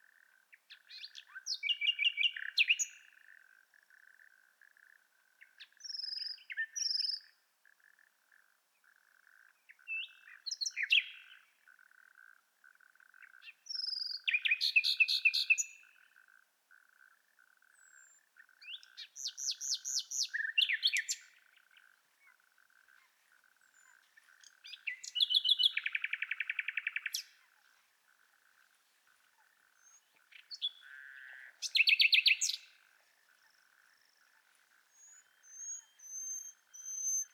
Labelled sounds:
Common Nightingale (Luscinia megarhynchos)
- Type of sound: song